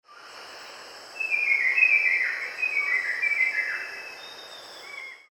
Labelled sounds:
Black-sided Robin (Poecilodryas hypoleuca)
- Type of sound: song
- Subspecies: hermani
- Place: Nena River, West Sepik Province, Papua New Guinea
- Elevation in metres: 320
- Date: 2010-02-07 10:30